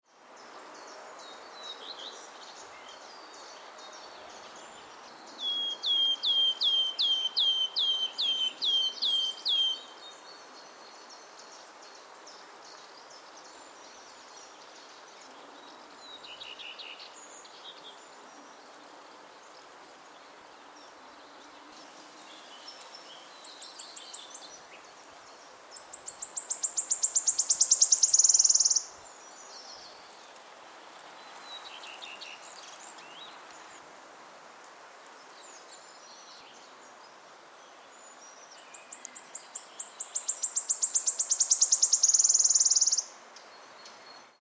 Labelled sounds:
Wood Warbler (Phylloscopus sibilatrix)
- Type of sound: call, song
- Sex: male
- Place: Leersumse Veld, Netherlands
- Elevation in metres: 20
- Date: 2013-05-04 14:00